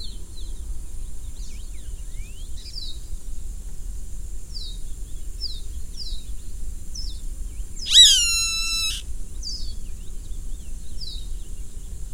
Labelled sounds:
Roadside Hawk (Rupornis magnirostris)